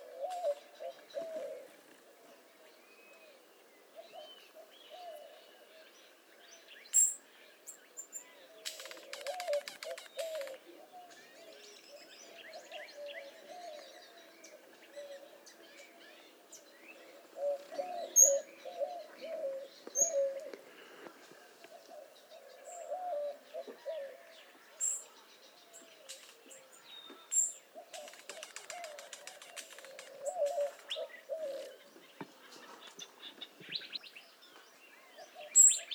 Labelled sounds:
Rivoli's Hummingbird (Eugenes fulgens)